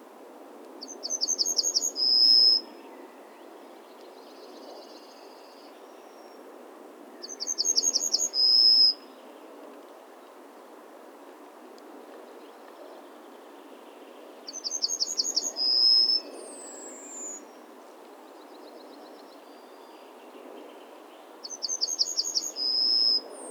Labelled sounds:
Yellowhammer (Emberiza citrinella)
- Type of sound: song